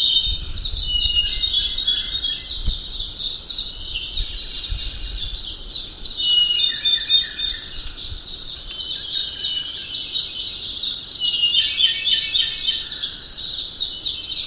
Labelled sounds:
Ryukyu Robin (Larvivora komadori)